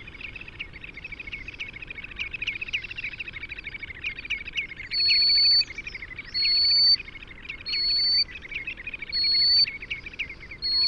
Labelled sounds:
Common Sandpiper (Actitis hypoleucos)